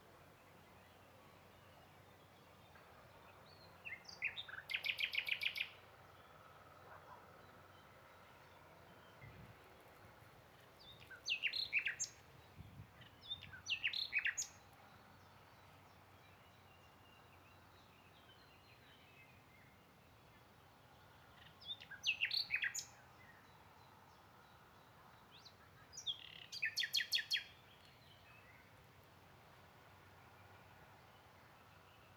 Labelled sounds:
Common Nightingale (Luscinia megarhynchos)
- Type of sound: song
- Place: Bratislava, Bratislava IV, Bratislava Region, Slovakia
- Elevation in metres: 140
- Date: 2023-05-04 09:00